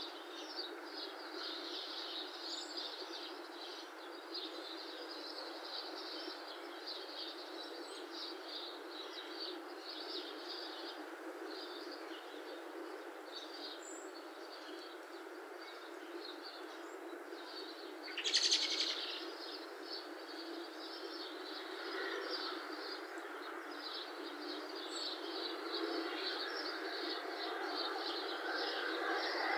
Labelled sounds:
Eurasian Tree Sparrow (Passer montanus)